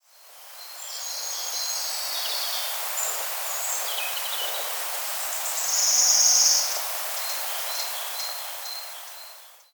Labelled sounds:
Wood Warbler (Phylloscopus sibilatrix)
- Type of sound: song, subsong
- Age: adult
- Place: Niton, Isle of Wight, England, United Kingdom
- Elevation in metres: 90
- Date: 2021-05-07 14:25